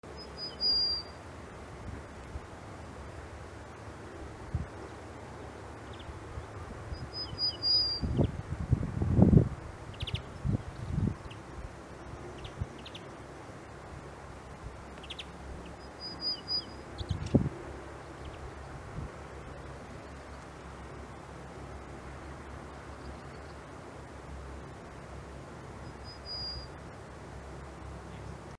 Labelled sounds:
Cretzschmar's Bunting (Emberiza caesia)
- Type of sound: song
- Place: Aphrodite Trail, Akamas Peninsular, Cyprus
- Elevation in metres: 240
- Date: 2018-04-07 11:30